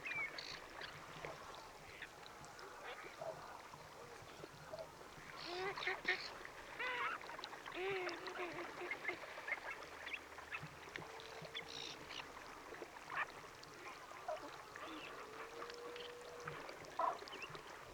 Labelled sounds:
Paddyfield Warbler (Acrocephalus agricola)
- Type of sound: call, raspy call
- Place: Durgun, Khovd, Mongolia
- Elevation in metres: 1200
- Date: 2022-09-03 09:00